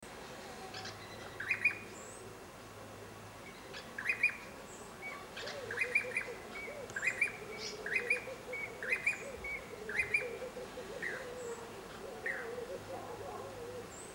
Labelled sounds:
Jacobin Cuckoo (Clamator jacobinus)
- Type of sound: call
- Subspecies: serratus
- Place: Maun Rest Camp, Ngamiland East, North West, Botswana
- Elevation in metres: 950
- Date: 2007-01-07 18:30
- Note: Calling from the top of a tall tree